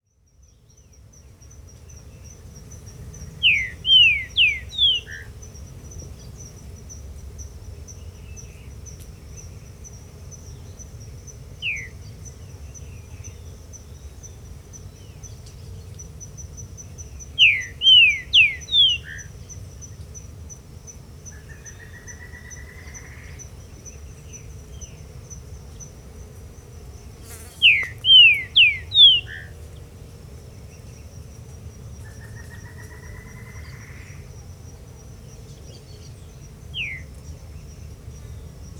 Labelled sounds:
Green-winged Saltator (Saltator similis)
- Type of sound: song
- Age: adult
- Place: Brasilia, Federal District, Brazil
- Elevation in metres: 900
- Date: 2024-01-18 06:50
- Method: in the hand
- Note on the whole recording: Cerrado, mata seca